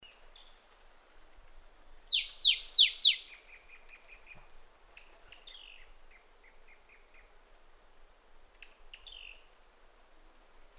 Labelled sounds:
Flavescent Warbler (Myiothlypis flaveola)
- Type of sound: canto
- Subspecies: flaveola
- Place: Área 6 - Consultoria Terracal, Guadalupe-PI, Piauí, Brazil
- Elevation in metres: 155
- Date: 2015-03-18 09:00
- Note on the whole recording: remarks:Mestrado_Caracas-VEN ; habitat:Cerrado/Caatinga; recorder:Sony PCM-M10; microphone:Sennheiser ME-066; volume setting:3.; weather:Nublado